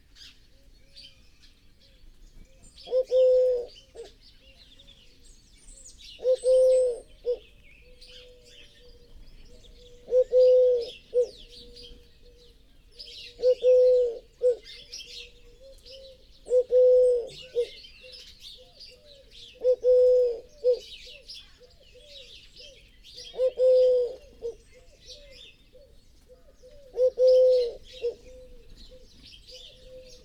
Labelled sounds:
Eurasian Collared Dove (Streptopelia decaocto)
- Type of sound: call